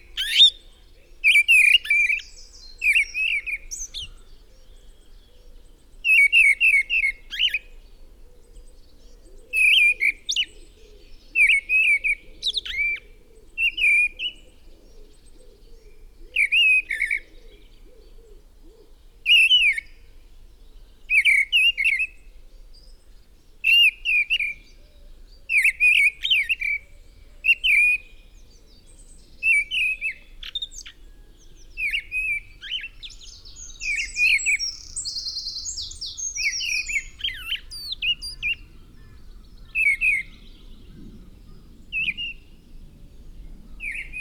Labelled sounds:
Mistle Thrush (Turdus viscivorus)
- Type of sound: song